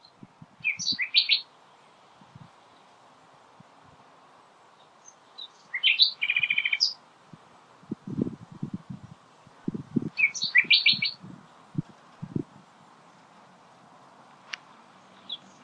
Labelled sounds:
Common Nightingale (Luscinia megarhynchos)
- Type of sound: song
- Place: Kätterud, Sweden
- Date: 2016-06-13 11:45